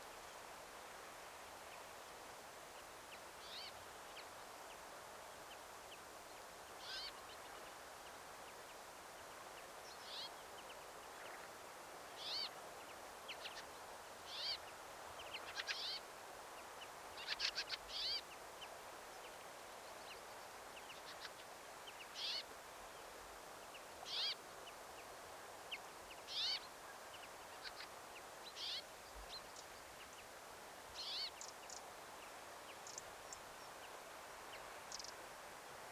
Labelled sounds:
Brambling (Fringilla montifringilla)
- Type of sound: flight call
- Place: Armorique Natural Regional Park (near Ouessant), Finistère, Bretagne, France
- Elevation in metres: 30
- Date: 2018-11-02 09:00